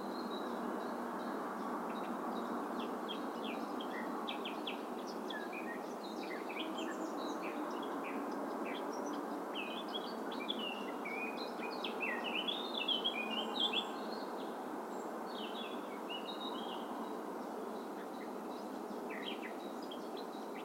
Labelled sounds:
Eurasian Blackcap (Sylvia atricapilla)
- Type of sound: song